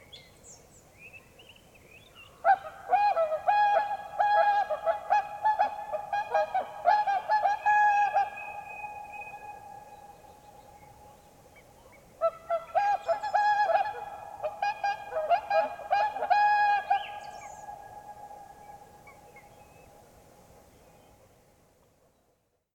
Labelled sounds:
Whooper Swan (Cygnus cygnus)
- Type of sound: call